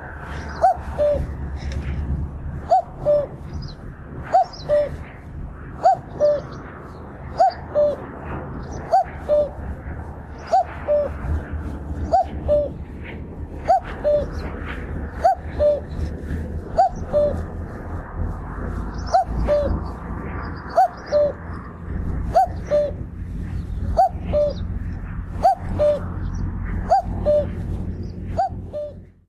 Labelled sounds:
Common Cuckoo (Cuculus canorus)
- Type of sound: song